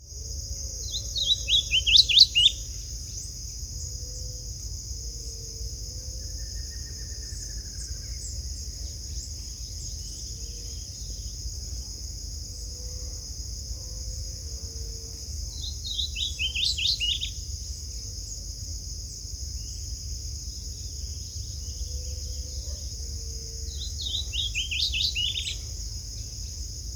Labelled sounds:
Masked Yellowthroat (Geothlypis aequinoctialis)
- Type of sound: song
- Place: Ilha do Pontal, Piratininga, Niterói, Brazil
- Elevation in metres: 0
- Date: 2020-10-24 07:20